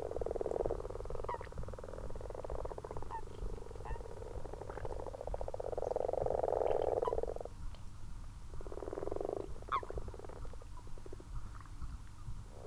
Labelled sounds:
Common Frog (Rana temporaria)
- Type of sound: advertisement call